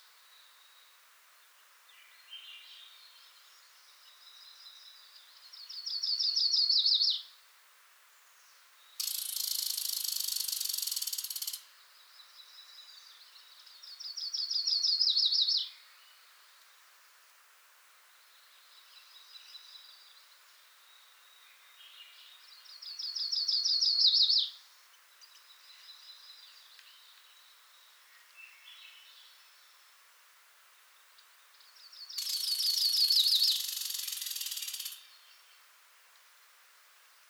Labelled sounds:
Audubon's Warbler (Setophaga auduboni)
- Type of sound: song